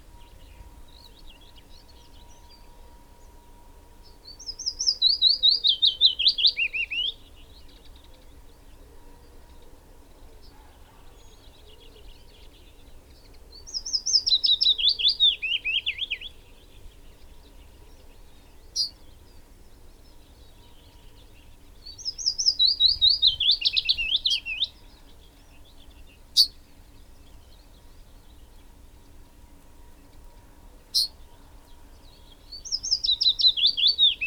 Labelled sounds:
Willow Warbler (Phylloscopus trochilus)
- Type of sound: song